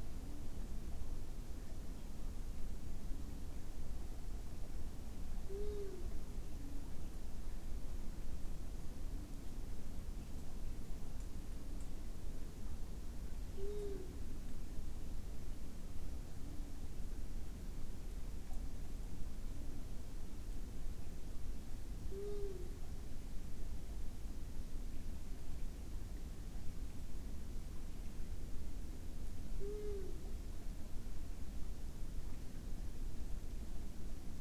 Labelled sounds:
Long-eared Owl (Asio otus)